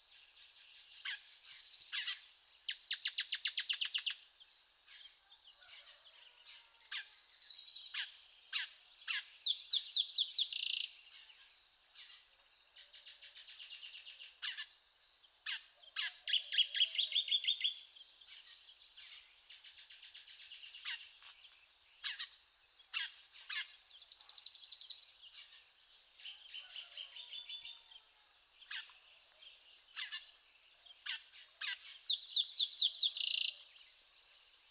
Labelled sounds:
White-throated Towhee (Melozone albicollis)